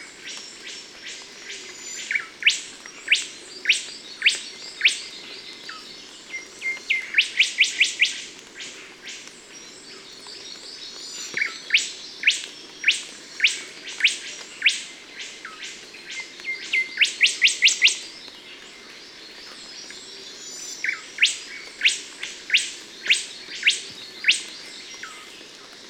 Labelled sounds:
Regent Whistler (Pachycephala schlegelii)
- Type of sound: song